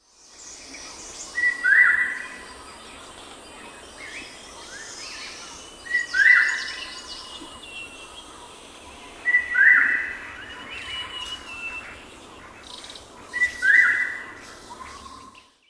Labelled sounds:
Large Hawk-Cuckoo (Hierococcyx sparverioides)
- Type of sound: song
- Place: Doi Pha Hom Pok National Park (near Pong Nam Ron), Fang District, Chiang Mai, Thailand
- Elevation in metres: 1600
- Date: 2016-03-03 08:30